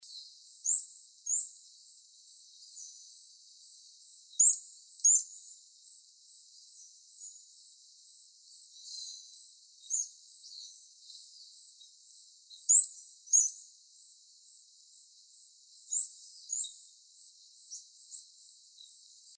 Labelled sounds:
Lafresnaye's Piculet (Picumnus lafresnayi)
- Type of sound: call
- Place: Finca San Jorge, Morelia/Caquetá, Colombia
- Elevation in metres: 240
- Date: 2021-03-05 09:30